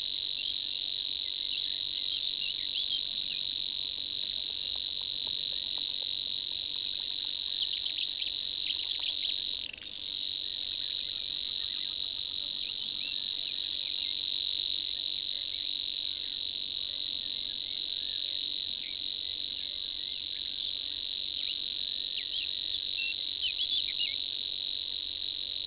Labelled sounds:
Savi's Warbler (Locustella luscinioides)
- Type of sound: song